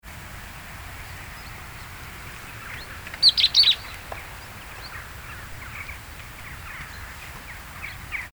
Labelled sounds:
Crested Lark (Galerida cristata)
- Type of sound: flight call
- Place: Varvara, Yevlakh, Azerbaijan
- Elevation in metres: 20
- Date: 2015-01-20 14:30